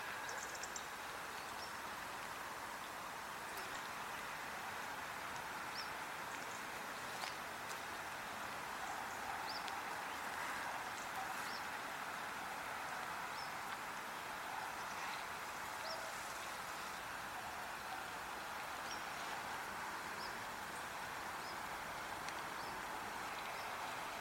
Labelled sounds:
Common Chiffchaff (Phylloscopus collybita)
- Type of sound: call
- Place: Estuário do Âncora, Caminha, Viana do Castelo, Portugal
- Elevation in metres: 0
- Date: 2023-10-15 10:45